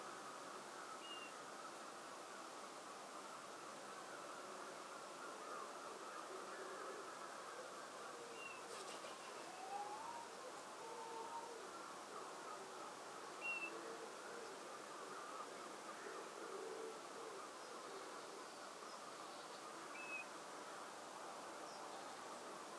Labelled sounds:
European Golden Plover (Pluvialis apricaria)
- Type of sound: call, flight call
- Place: Knott End-on-Sea, Fylde, Lancashire, England, United Kingdom
- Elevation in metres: 0
- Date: 2016-08-06 07:07